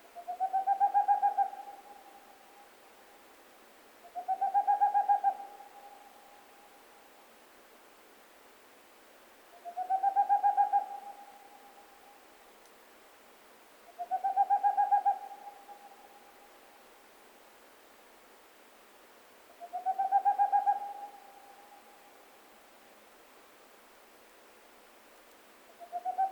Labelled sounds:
Boreal Owl (Aegolius funereus)
- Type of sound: song